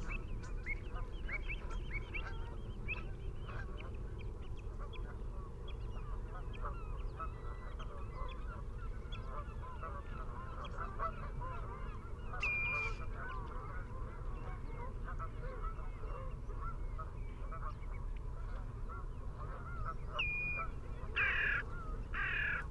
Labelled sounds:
Canada Goose (Branta canadensis)
- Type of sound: call